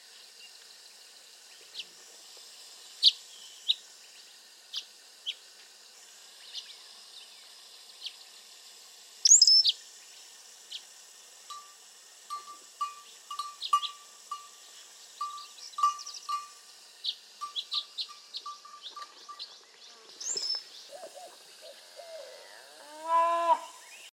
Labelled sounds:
Brown-headed Cowbird (Molothrus ater)